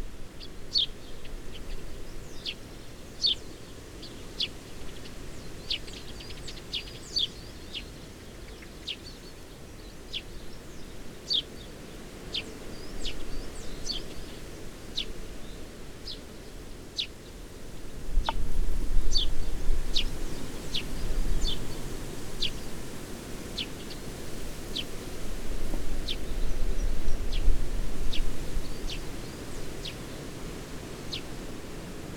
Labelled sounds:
Eurasian Tree Sparrow (Passer montanus)